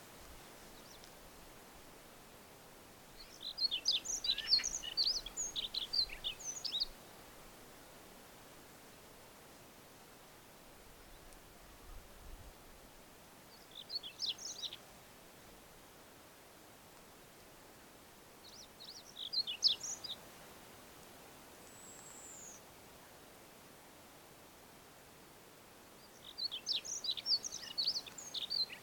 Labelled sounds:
Himalayan Rubythroat (Calliope pectoralis)
- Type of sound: song